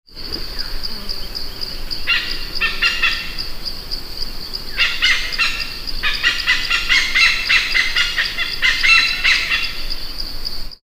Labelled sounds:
Oriental Pied Hornbill (Anthracoceros albirostris)
- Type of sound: call
- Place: Nine Mile south transect, Alaungdaw Kathapa National Park, Myanmar
- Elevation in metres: 550
- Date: 2006-09-17 17:13